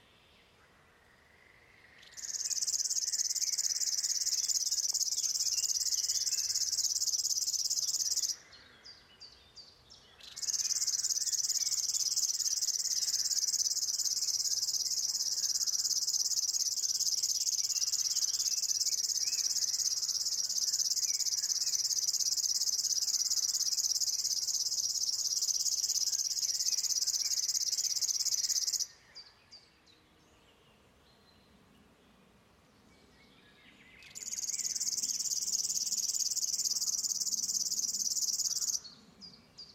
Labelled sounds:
River Warbler (Locustella fluviatilis)
- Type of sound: song